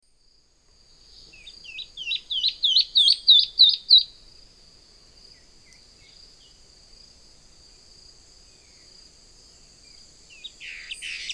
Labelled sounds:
Long-winged Antwren (Myrmotherula longipennis)
- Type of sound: song
- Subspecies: paraensis
- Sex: male
- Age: adult
- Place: Parauapebas, Pará, Brazil
- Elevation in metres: 380
- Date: 2022-06-26 09:23